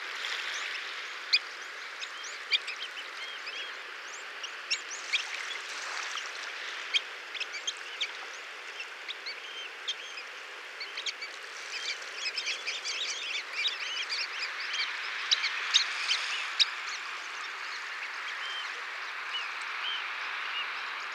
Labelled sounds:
Sanderling (Calidris alba)
- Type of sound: call
- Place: Île-de-Sein, Finistère, Bretagne, France
- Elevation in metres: 0
- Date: 2020-09-12 08:00